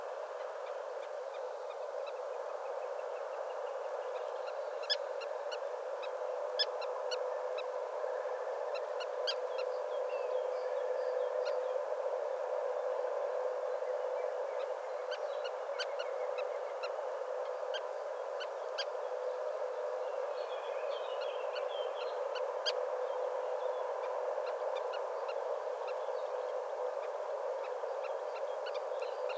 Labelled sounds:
Common Tern (Sterna hirundo)
- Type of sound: flight call, song
- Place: Caderousse, Vaucluse, Provence-Alpes-Côte d'Azur, France
- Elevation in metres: 30
- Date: 2020-04-06 10:00